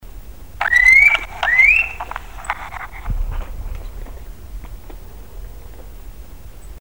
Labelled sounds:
Santa Marta Antpitta (Grallaria bangsi)
- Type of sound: song
- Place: Estacion San Lorenzo arriba (PNN Sierra Nevada de Santa Marta), Vereda San Lorenzo, Mpio San Lorenzo, Magdalena, Colombia
- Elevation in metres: 2300
- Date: 2000-11-02